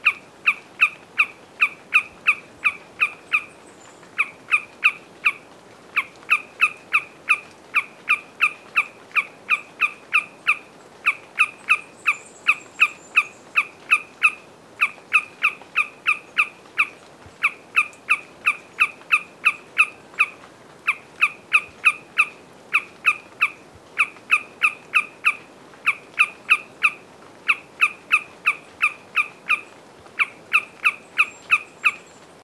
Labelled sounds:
Blackish Tapaculo (Scytalopus latrans)
- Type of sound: song